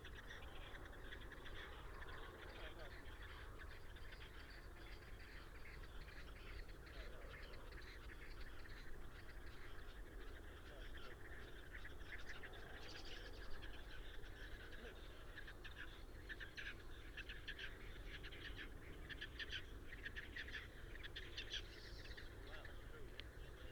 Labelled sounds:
Red-legged Partridge (Alectoris rufa)